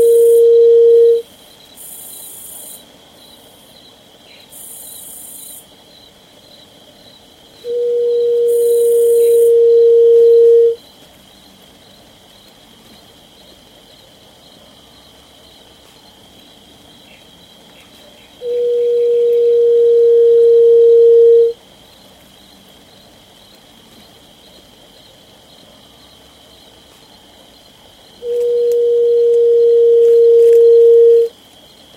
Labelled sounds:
Buff-spotted Flufftail (Sarothrura elegans)
- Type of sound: call